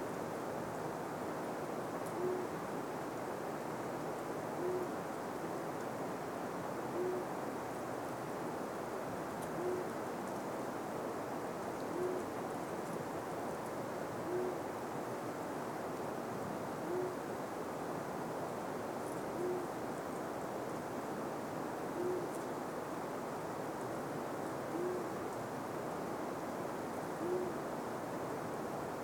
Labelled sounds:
Long-eared Owl (Asio otus)
- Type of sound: song